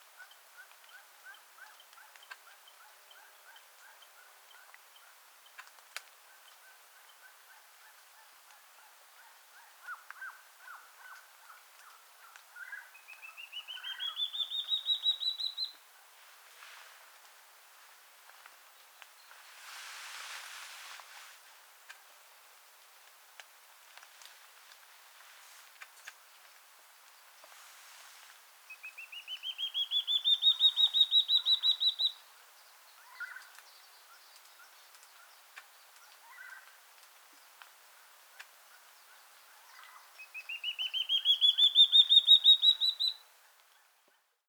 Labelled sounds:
Crescent-faced Antpitta (Grallaricula lineifrons)
- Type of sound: song